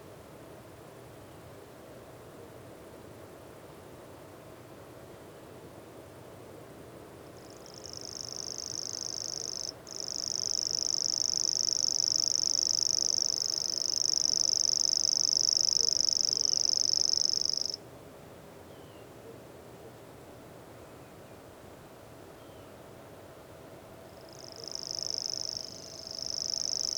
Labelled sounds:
Common Grasshopper Warbler (Locustella naevia)
- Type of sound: song